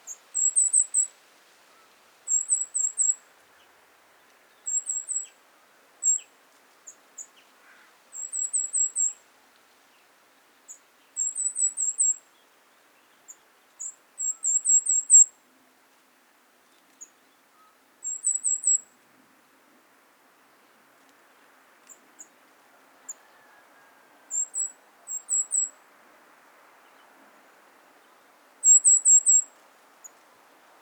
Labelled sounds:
Common Firecrest (Regulus ignicapilla)